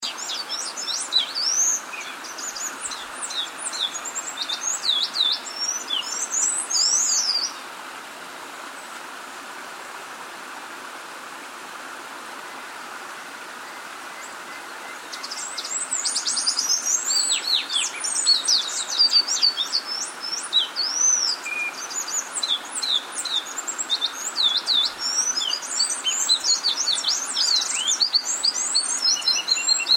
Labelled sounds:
White-rimmed Brushfinch (Atlapetes leucopis)
- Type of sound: song
- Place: Santa Barbara, Sucumbios, Ecuador
- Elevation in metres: 2500
- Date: 2015-09-26 07:00
- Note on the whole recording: In humid temperate forest near a stream. After playback of its neighbor XC283662